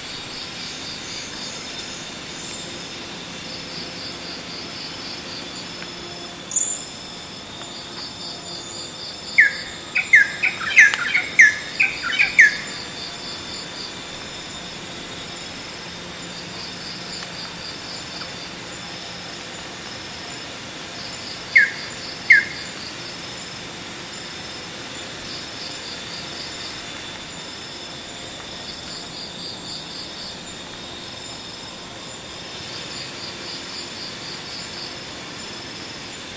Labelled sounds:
Greater Racket-tailed Drongo (Dicrurus paradiseus)
- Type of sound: call